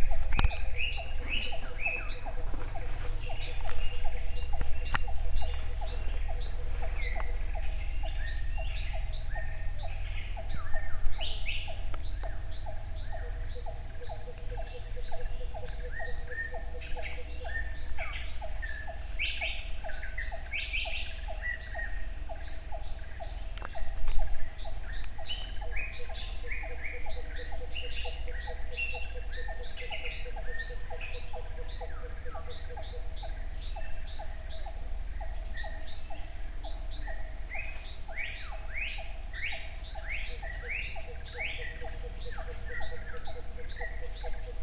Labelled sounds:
Yellow-rumped Flowerpecker (Prionochilus xanthopygius)
- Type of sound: masl approx call